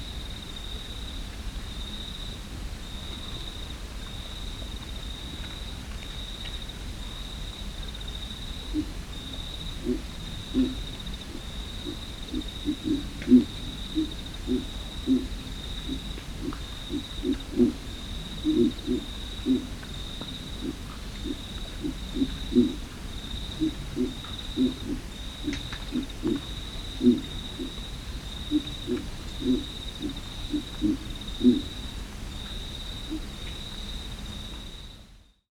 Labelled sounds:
Verreaux's Eagle-Owl (Bubo lacteus)
- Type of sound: song